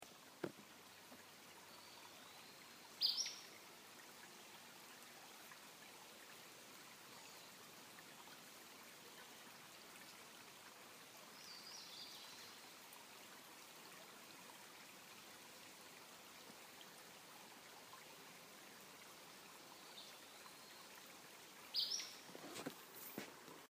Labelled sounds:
Acadian Flycatcher (Empidonax virescens)
- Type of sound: song
- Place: United States Falls Creek SNA, Washington, Minnesota, United States
- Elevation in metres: 260
- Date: 2012-05-25 10:20